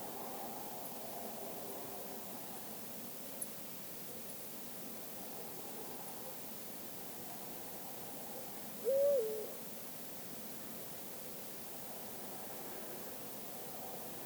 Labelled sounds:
Eurasian Eagle-Owl (Bubo bubo)
- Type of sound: song